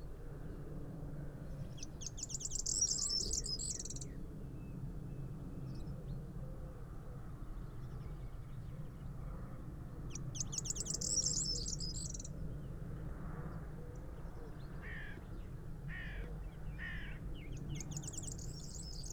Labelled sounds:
Corn Bunting (Emberiza calandra)
- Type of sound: song